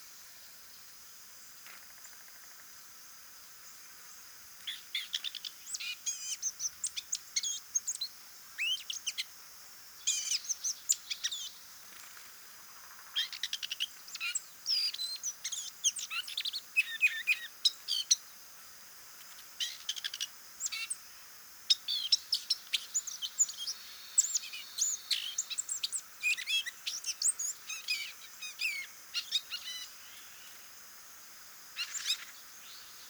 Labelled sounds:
Blue-grey Gnatcatcher (Polioptila caerulea)
- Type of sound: song